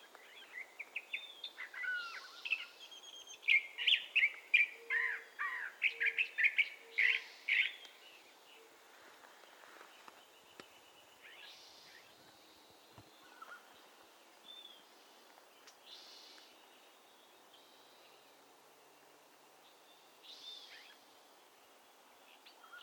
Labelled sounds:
California Thrasher (Toxostoma redivivum)
- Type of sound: song